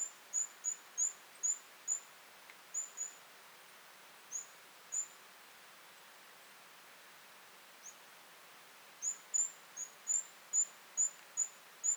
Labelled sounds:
Goldcrest (Regulus regulus)
- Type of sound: call